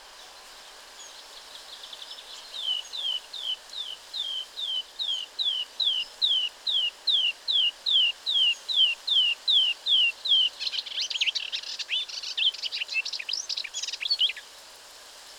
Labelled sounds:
Melodious Warbler (Hippolais polyglotta)
- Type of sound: song
- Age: adult
- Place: Vigneux-de-Bretagne, Loire-Atlantique, Pays de la Loire, France
- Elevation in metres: 80
- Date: 2017-06-05 15:09
- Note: Tascam DR05 - Wildtroncis parabole. Windy. One song